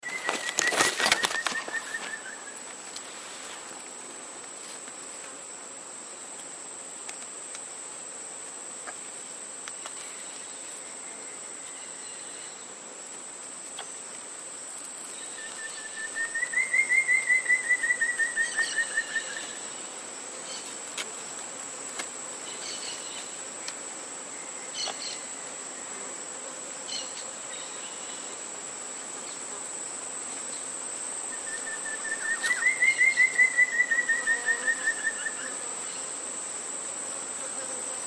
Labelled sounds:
Rufous-fronted Antthrush (Formicarius rufifrons)
- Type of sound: song
- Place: Ramal do Noca, Rio Branco, Acre, Brazil
- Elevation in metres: 200
- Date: 2016-02-27 11:07